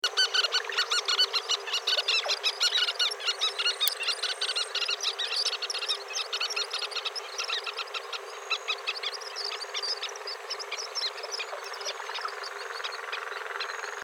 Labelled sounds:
Yellow-billed Tern (Sternula superciliaris)
- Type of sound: flight call
- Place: Carauari, State of Amazonas, Brazil
- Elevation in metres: 100
- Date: 2014-12-02 08:30